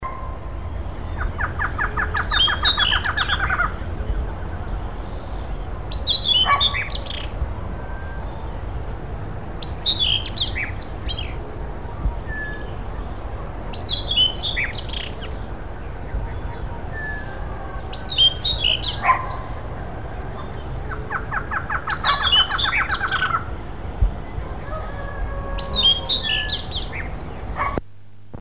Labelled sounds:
Orange-billed Nightingale-Thrush (Catharus aurantiirostris)
- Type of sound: song
- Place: Barrio El Poblado (alrededores de San Gil), Vereda Buenos Aires, municipio San Gil, Santander, Colombia
- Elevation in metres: 1100
- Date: 2000-07-03 09:00